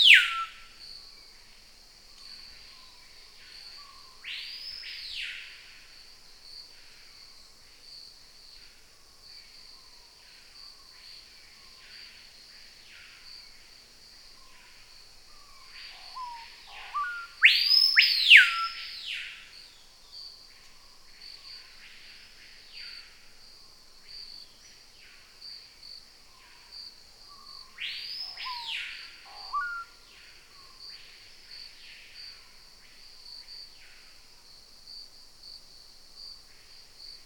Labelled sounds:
Screaming Piha (Lipaugus vociferans)
- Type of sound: song